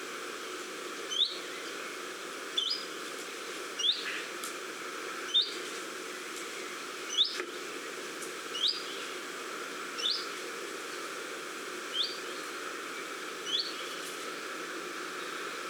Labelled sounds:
Common Chiffchaff (Phylloscopus collybita)
- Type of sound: call